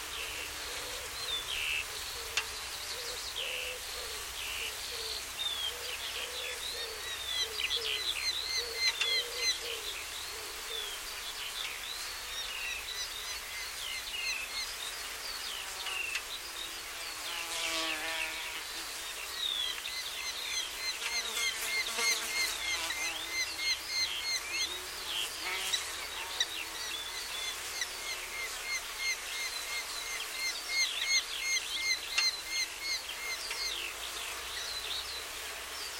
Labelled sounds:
Eurasian Hobby (Falco subbuteo)